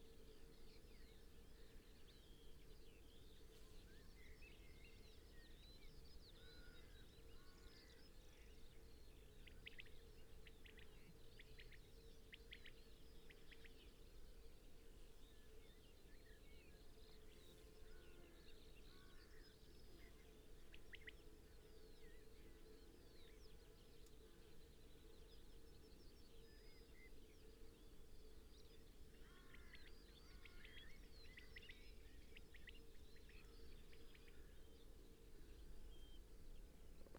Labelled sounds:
Eurasian Skylark (Alauda arvensis)
- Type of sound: song